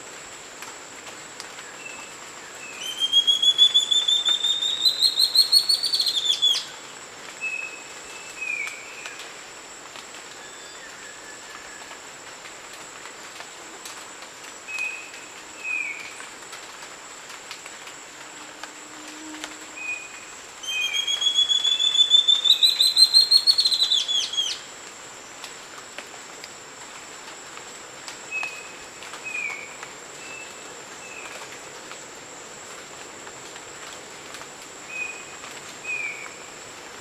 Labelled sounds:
Ocellated Antbird (Phaenostictus mcleannani)
- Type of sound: song